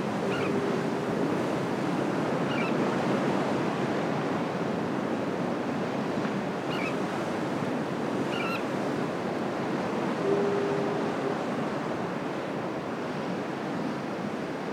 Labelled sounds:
Surfbird (Calidris virgata)
- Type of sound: call